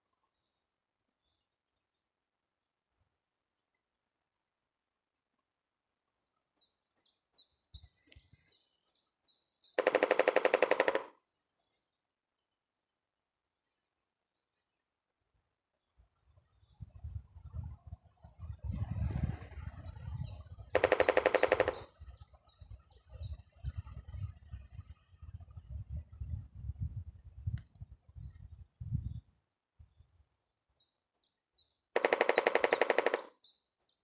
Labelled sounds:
Eurasian Three-toed Woodpecker (Picoides tridactylus)
- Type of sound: drumming